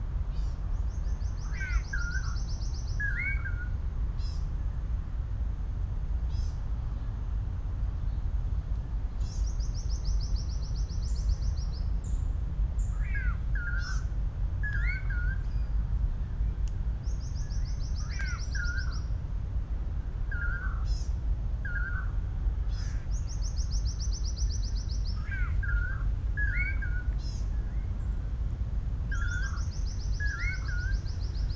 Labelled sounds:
White-browed Gnatcatcher (Polioptila bilineata)
- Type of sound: call, song
- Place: Peninsula south of Fort Kobbe, Panamá, Panama
- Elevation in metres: 20
- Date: 2017-03-15 07:25
- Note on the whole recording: Their song (e.g., 0:01) and call (e.g., 0:04) are recorded here. In the forest southwest of Dreams Resort and Spa Playa Bonita, which is about 7 km east of Veracruz